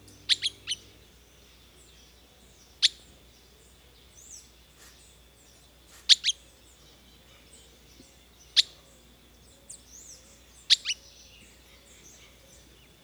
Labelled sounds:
Streaked Flycatcher (Myiodynastes maculatus)
- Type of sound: call
- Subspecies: solitarius
- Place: Carrancas, Minas Gerais, Brazil
- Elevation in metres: 1100
- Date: 2021-11-17 05:45